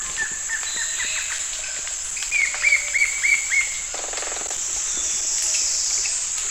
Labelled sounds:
Cream-colored Woodpecker (Celeus flavus)
- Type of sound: song
- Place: Caño Colorado, Monagas, Venezuela
- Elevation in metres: 0
- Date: 1994-03-31
- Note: ID certainty 100%. (Archiv. tape 8 side B track 26 seq. A)